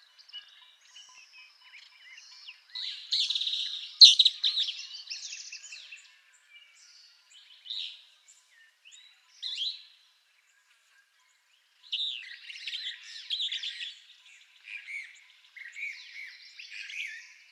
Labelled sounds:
Thick-billed Kingbird (Tyrannus crassirostris)
- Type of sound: call